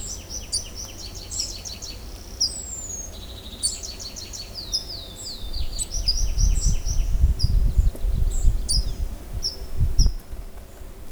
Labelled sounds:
Tree Pipit (Anthus trivialis)